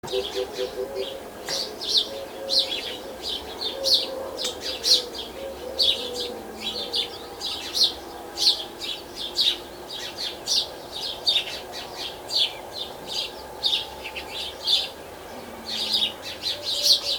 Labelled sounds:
House Sparrow (Passer domesticus)
- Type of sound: call
- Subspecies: bactrianus
- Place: Karaulbazar District, Bukhara Province, Uzbekistan
- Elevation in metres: 220
- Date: 2014-05-08 05:30